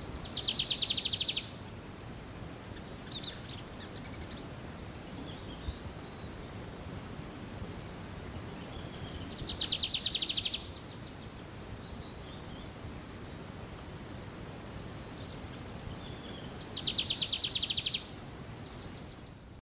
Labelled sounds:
Lesson's Seedeater (Sporophila bouvronides)
- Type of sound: song